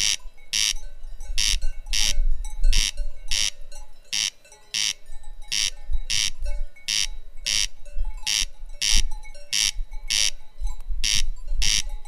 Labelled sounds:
Corn Crake (Crex crex)
- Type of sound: song